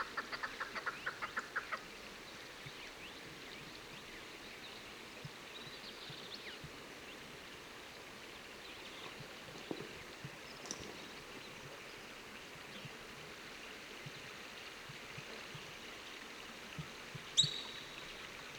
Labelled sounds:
Chukar Partridge (Alectoris chukar)
- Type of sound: song